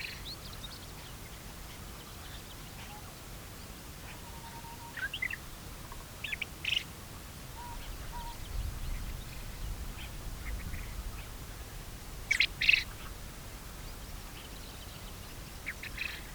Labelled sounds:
Japanese Quail (Coturnix japonica)
- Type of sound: song